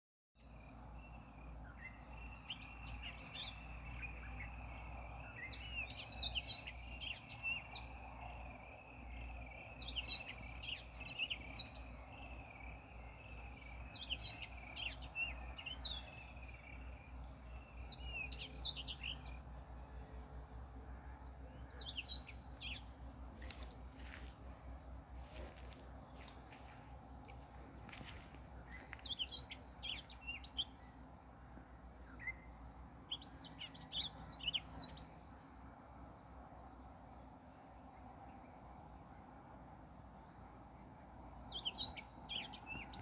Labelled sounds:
African Citril (Crithagra citrinelloides)
- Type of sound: call
- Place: kikatiti, Meru, Arusha Region, Tanzania
- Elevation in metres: 1100
- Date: 2020-12-10 16:30